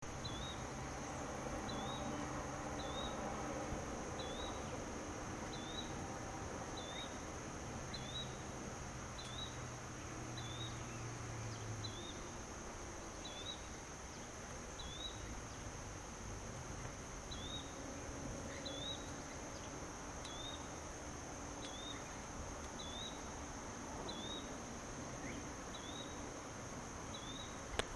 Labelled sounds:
Yellow-bellied Flycatcher (Empidonax flaviventris)
- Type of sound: song
- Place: Santa Rosa de Copán, Departamento de Copán, Honduras
- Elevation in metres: 950
- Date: 2017-09-11 09:00
- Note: Habitat: Shaded coffee plantation